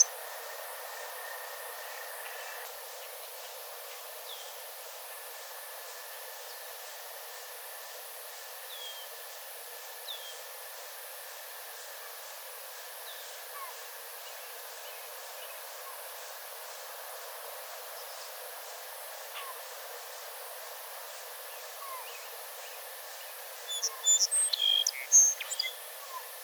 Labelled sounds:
Song Sparrow (Melospiza melodia)
- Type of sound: song